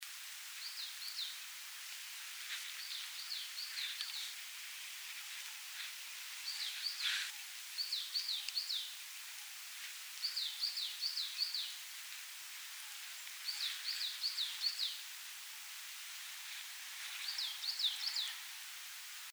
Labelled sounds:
Great Tit (Parus major)
- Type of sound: song
- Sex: male
- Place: Odstojniki ZCh Police, zachodniopomorskie, Poland
- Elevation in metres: 0
- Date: 2023-03-12 09:30